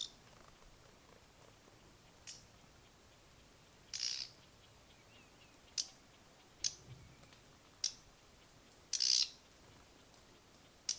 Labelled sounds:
Blyth's Reed Warbler (Acrocephalus dumetorum)
- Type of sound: alarm call